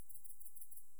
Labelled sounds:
Great Green Bush-cricket (Tettigonia viridissima)
- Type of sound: calling song
- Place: Vaals, Vijlen, Groenenweg, Netherlands
- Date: 2017-09-01 20:30